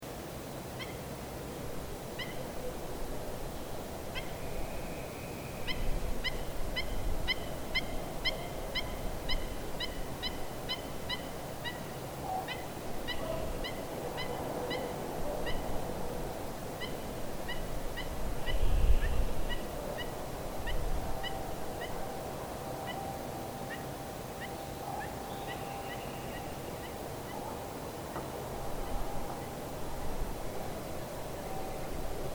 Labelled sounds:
Black-winged Stilt (Himantopus himantopus)
- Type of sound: nocturnal flight call
- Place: Esparreguera, Baix Llobregat, Catalunya, Spain
- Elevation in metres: 240
- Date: 2021-04-24 00:45